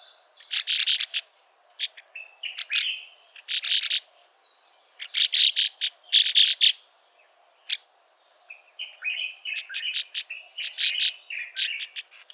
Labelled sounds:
White-shouldered Starling (Sturnia sinensis)
- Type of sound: song
- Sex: male
- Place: Mai Po NR Car Park, Hong Kong, China
- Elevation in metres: 10
- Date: 2020-03-26 07:30
- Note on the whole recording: Breeding site. One male perched. Appeared to be song, but not entirely sure. 8dB NR, 24dB HP 800Hz